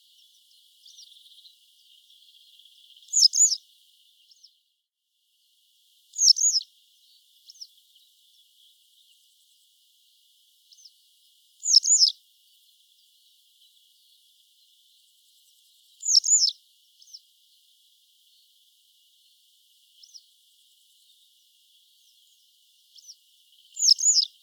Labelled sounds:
Western Yellow Wagtail (Motacilla flava)
- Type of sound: call